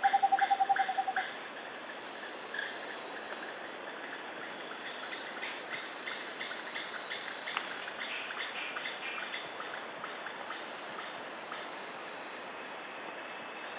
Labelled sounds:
Black-capped Screech Owl (Megascops atricapilla)
- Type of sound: song